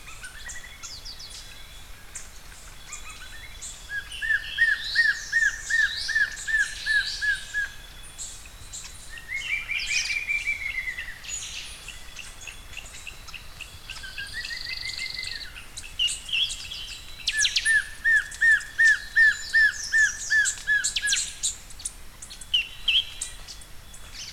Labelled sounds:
White-bearded Antshrike (Biatas nigropectus)